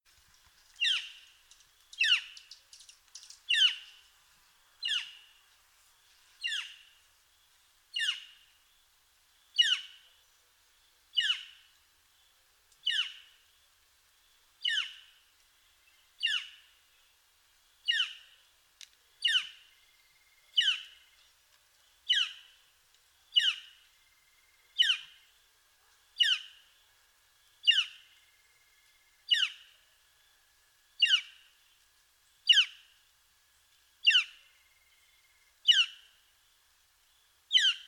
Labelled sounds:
Northern Flicker (Colaptes auratus)
- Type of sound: call
- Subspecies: mexicanus
- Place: San Agustín Etla, Oaxaca, Mexico
- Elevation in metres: 2200
- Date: 2020-09-21 11:30
- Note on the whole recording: wildtronics mono amplified Tascam Dr05 Audacity normalized -10 db Aufilter for low noise